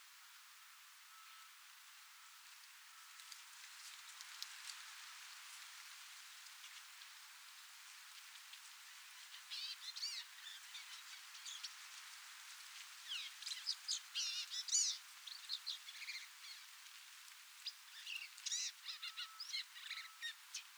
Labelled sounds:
Blue-grey Gnatcatcher (Polioptila caerulea)